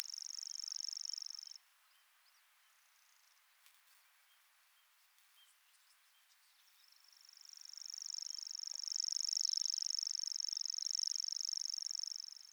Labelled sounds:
Common Grasshopper Warbler (Locustella naevia)
- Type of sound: song
- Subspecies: straminea
- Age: adult
- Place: Balshoye Almatinskyi Ozera and further down to Almaty, Kazakhstan
- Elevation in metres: 2600
- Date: 2023-06-12 09:30